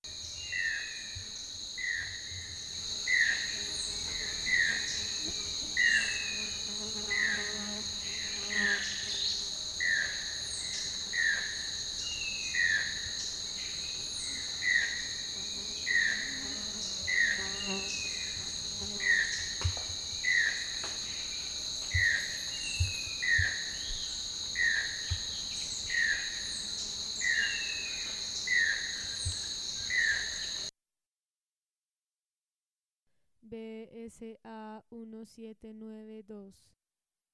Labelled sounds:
Channel-billed Toucan (Ramphastos vitellinus)
- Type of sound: song
- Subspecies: culminatus
- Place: PNN Chiribiquete, Solano, Caquetá, Colombia
- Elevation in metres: 350
- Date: 2000-01-01